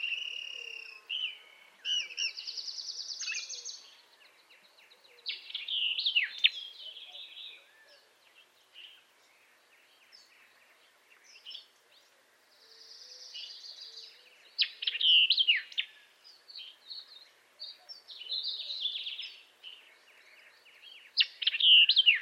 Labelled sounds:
White-eyed Vireo (Vireo griseus)
- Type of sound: song